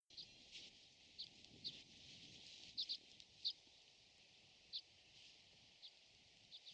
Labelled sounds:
Lesser Redpoll (Acanthis cabaret)
- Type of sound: call, flight call
- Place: Aberdeen, Aberdeen City, Scotland, United Kingdom
- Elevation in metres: 0
- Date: 2017-10-14 10:30